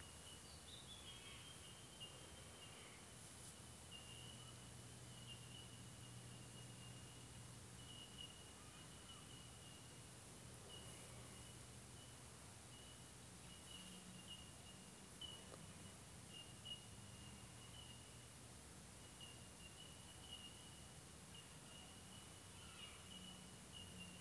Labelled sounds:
Bell Miner (Manorina melanophrys)
- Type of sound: call